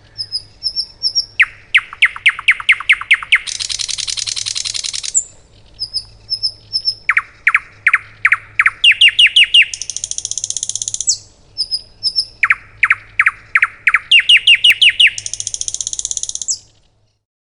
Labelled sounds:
Thrush Nightingale (Luscinia luscinia)
- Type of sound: song